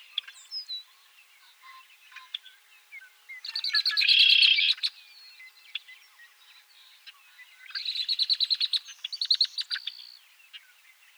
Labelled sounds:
Bobolink (Dolichonyx oryzivorus)
- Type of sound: song